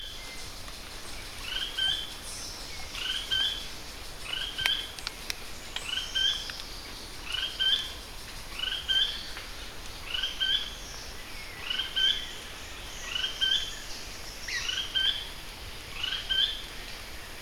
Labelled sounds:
Chestnut-throated Spinetail (Synallaxis cherriei)
- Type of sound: song
- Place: Rio Cristalino Jungle Lodge, Mato Grosso, Brazil
- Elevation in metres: 200
- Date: 2005-07-21 11:15
- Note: ID certainty 100%. (Archiv. tape 372 side B track 9 seq. A)